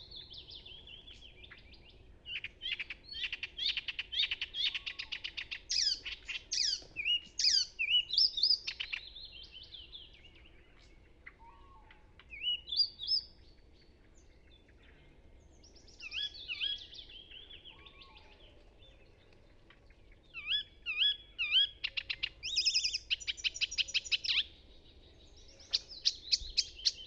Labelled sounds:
Icterine Warbler (Hippolais icterina)